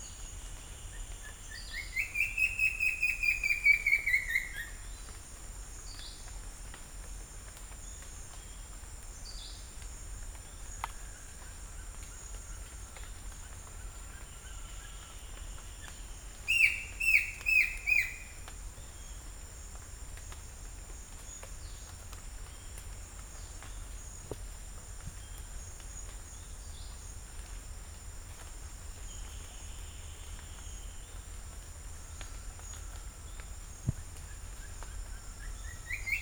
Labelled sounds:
Cocoa Woodcreeper (Xiphorhynchus susurrans)
- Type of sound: song